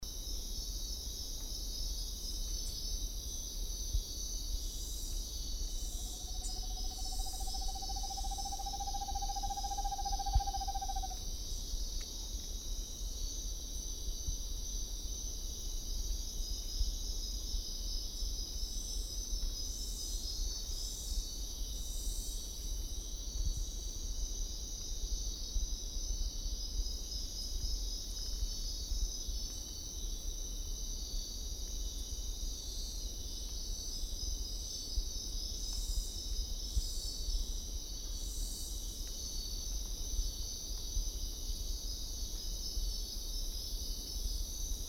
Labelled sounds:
Foothill Screech Owl (Megascops roraimae)
- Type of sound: song
- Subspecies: napensis
- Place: Nuevo Mundo, Resguardo Indígena Jardín de la Sierra, Orito, Putumayo, Colombia
- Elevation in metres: 950
- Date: 2016-05-23 23:30